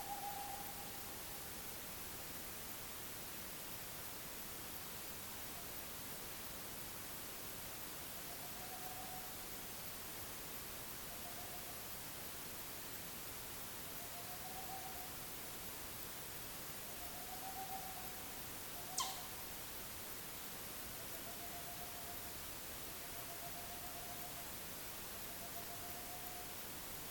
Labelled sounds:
Boreal Owl (Aegolius funereus)
- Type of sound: song